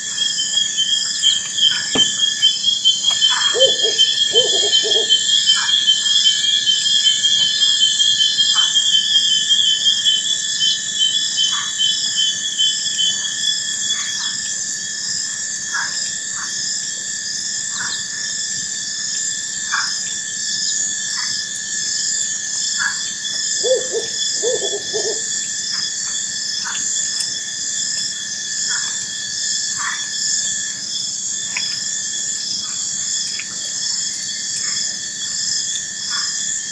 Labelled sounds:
African Wood Owl (Strix woodfordii)
- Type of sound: call